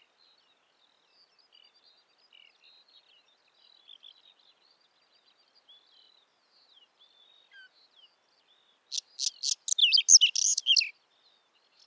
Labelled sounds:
Whinchat (Saxicola rubetra)
- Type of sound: song